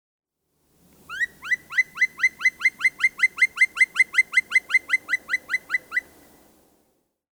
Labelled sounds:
Black Woodpecker (Dryocopus martius)
- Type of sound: call
- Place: Helgøya, Ringsaker, Hedmark, Norway
- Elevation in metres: 280
- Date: 2018-03-28 13:30